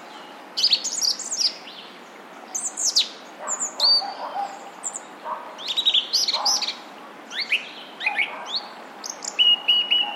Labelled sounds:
Song Thrush (Turdus philomelos)
- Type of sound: song